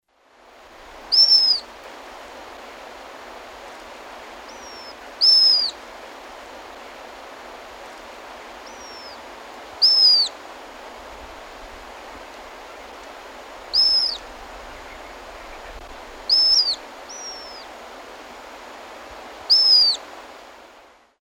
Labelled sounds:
Mouse-colored Thistletail (Asthenes griseomurina)
- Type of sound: call
- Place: Zamora-Chinchipe: Quebrada Calderón, upper Río Isimanchi, Cordillera Las Lagunillas, Ecuador
- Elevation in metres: 3050